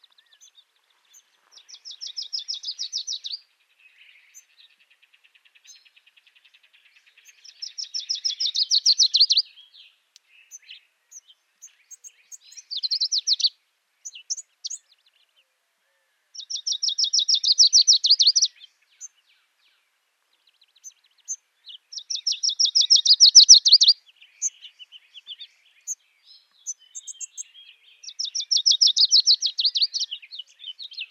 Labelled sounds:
Lucy's Warbler (Leiothlypis luciae)